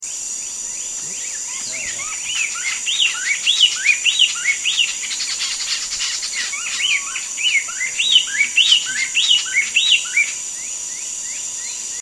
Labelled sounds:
Brown Tit-Babbler (Macronus striaticeps)
- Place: PICOP, Bislig, Mindanao, Philippines
- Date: 2009-05-06 07:45